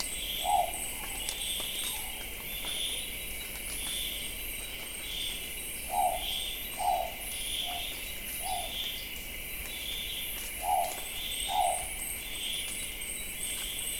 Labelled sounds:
Papuan Boobook (Ninox theomacha)
- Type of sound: song